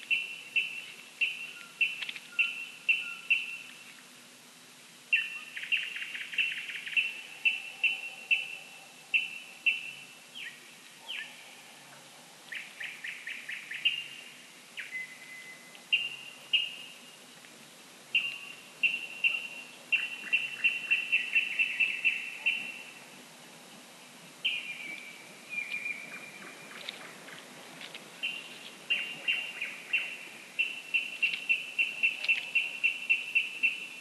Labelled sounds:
Water Rail (Rallus aquaticus)
- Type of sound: song